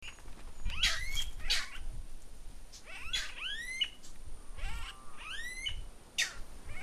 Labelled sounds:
Striated Heron (Butorides striata)
- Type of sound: Calls (possibly alarm calls)
- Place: Birigui, Sao Paulo state, Brazil
- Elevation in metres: 390
- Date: 2008-02-05 10:45